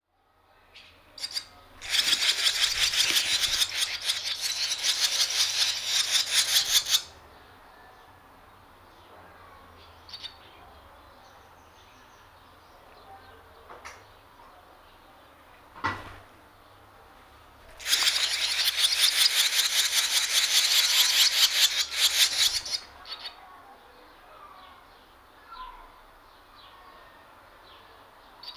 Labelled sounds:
Barn Swallow (Hirundo rustica)
- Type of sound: begging call
- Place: Comarca Metropolitana de Sevilla (near Coria del Río), Sevilla, Andalucía, Spain
- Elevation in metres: 30
- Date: 2021-04-23 10:00